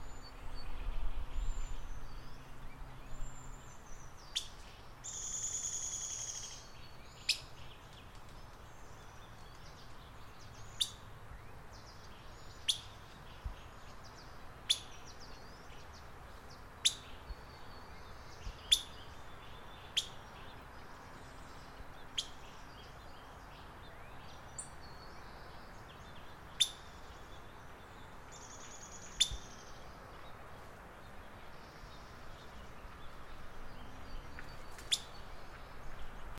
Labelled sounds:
Black-headed Grosbeak (Pheucticus melanocephalus)
- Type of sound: adult male Recorded on a Marantz PMD661 recorder using a Sennheiser ME66 microphone. playback-used:no